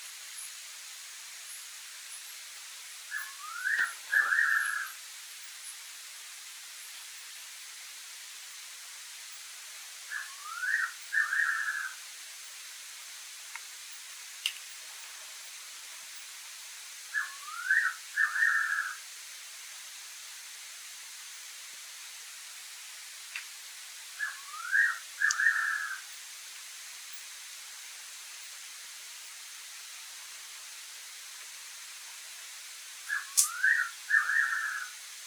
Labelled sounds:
Fiery-necked Nightjar (Caprimulgus pectoralis)
- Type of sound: dawn song, song
- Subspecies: crepusculans
- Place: San Sebastian, Vilankulo, Inhambane Province, Mozambique
- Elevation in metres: 0
- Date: 2021-05-18 05:00